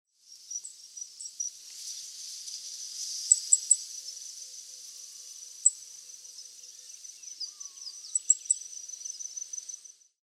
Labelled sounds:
White-winged Widowbird (Euplectes albonotatus)
- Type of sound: call
- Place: Same - Kisiwani road, Kilimanjaro, Tanzania
- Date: 2019-11-06 16:30